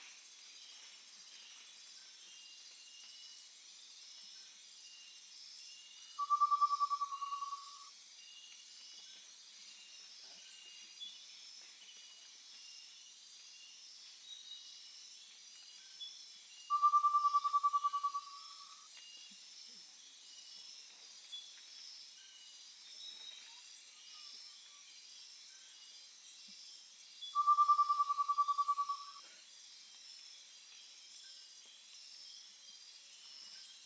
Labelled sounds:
Amazonian Pygmy Owl (Glaucidium hardyi)
- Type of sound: song